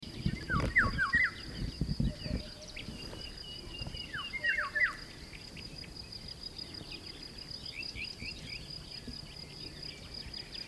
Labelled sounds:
Eurasian Golden Oriole (Oriolus oriolus)
- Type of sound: song
- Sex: male
- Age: adult
- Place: Sierra de Béjar (near Valdehijaderos), Salamanca, Castile and León, Spain
- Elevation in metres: 750
- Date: 2022-04-24 12:30